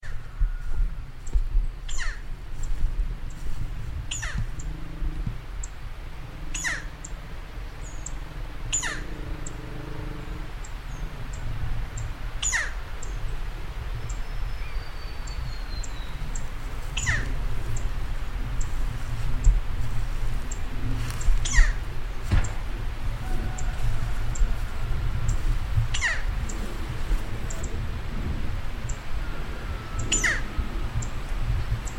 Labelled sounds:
Robust Woodpecker (Campephilus robustus)
- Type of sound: call
- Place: Faxinal Preto, São José dos Ausentes, Rio Grande do Sul, Brazil
- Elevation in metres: 1200
- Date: 2014-07-30 12:00